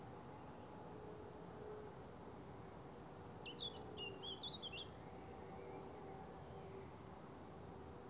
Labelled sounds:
Eurasian Blackcap (Sylvia atricapilla)
- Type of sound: song
- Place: Arnhem, Arnhem, Gelderland, Netherlands
- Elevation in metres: 10
- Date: 2017-04-10 05:06
- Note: A Blackcap in the very early morning.. even the Blackbirds were not started singing. In the immediate area there are no Blackcaps singing.. Probably a migrant with a short burst of song during flight, but not wanting to call this a flightcall